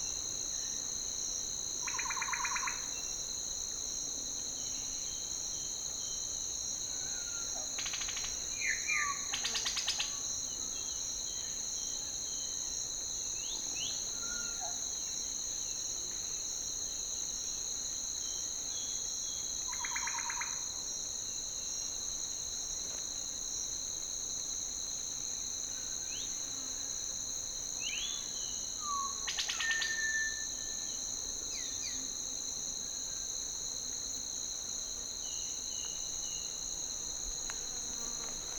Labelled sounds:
Tagula Shrikethrush (Colluricincla discolor)
- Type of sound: song